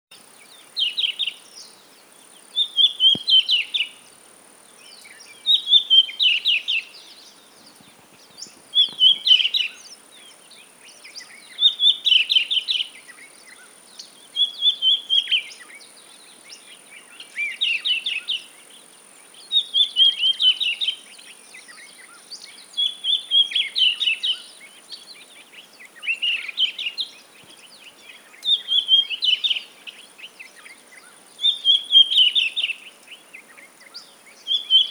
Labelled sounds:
White-browed Scrub Robin (Cercotrichas leucophrys)
- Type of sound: song
- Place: Lubombo Region, Swaziland
- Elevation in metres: 170
- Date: 2018-09-15 10:57